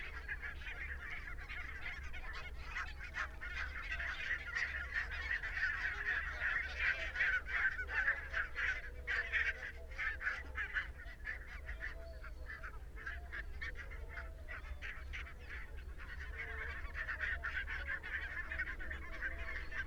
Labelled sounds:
Barnacle Goose (Branta leucopsis)